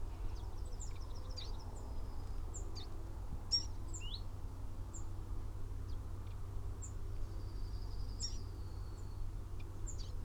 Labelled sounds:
Common Chiffchaff (Phylloscopus collybita)